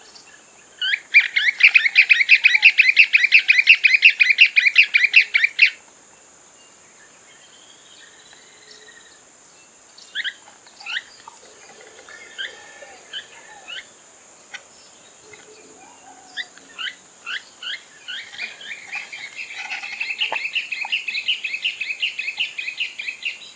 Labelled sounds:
Yellow Tyrannulet (Capsiempis flaveola)
- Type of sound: song
- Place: Setor Samambaia, mata seca, perto da UFG-Agronomia, Goiânia-Goiás, Brazil
- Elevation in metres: 750
- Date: 2019-05-31 10:32